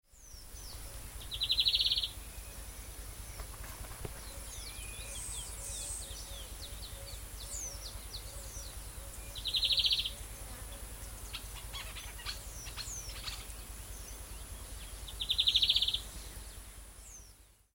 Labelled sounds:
Lesson's Seedeater (Sporophila bouvronides)
- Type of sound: song
- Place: Delta Amacuro, Tucupita, Venezuela
- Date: 2008-08-20